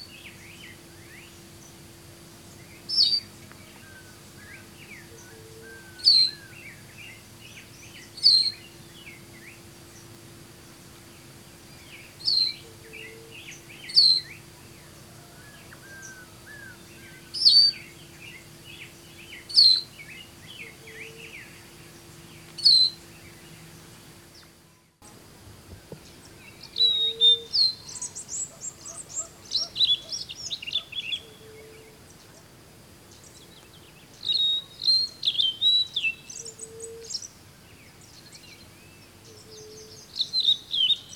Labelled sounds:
Andean Slaty Thrush (Turdus nigriceps)